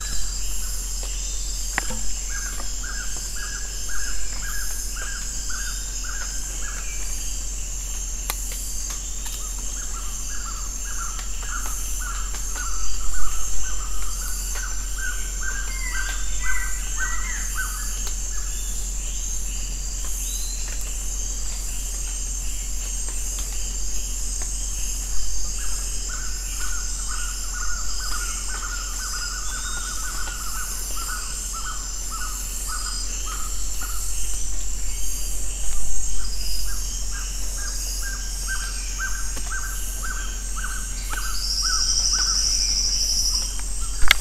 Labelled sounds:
Amazonian Trogon (Trogon ramonianus)
- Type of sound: call
- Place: Sinchichicta 2, Orellana, Ecuador
- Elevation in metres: 220
- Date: 2014-08-08 08:30